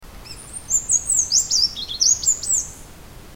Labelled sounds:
Choco Vireo (Vireo masteri)
- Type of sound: call
- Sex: male
- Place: Cristal, Esmeraldas, Ecuador
- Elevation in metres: 1500
- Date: 2010-05-27 8:00
- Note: single song